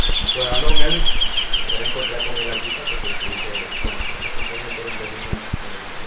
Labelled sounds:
Caribbean Hornero (Furnarius longirostris)
- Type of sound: song
- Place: Santuario de fauna y flora los Colorados, San Juán Nepomuceno, Bolívar, Colombia
- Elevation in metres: 260
- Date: 2017-08-06 06:00
- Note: A pair singing in bushes in woodland near dry forest. Recording distance was 7 meters